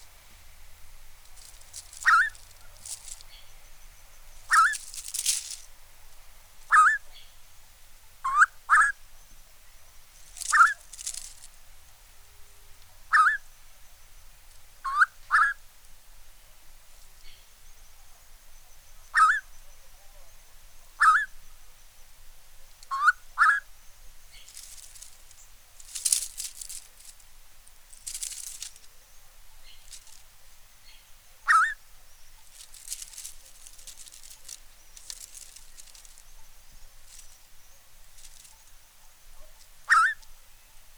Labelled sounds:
Plain-tailed Nighthawk (Nyctiprogne vielliardi)
- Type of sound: song